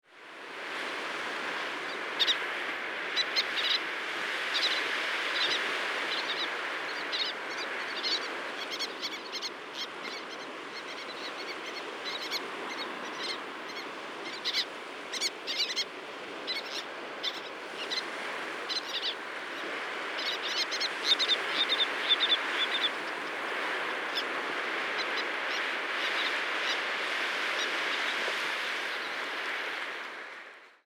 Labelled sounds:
Saunders's Tern (Sternula saundersi)
- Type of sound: call
- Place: Azini Khour beach, Sirik, Hormozgan Province, Iran
- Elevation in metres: 10
- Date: 2017-04-11 11:16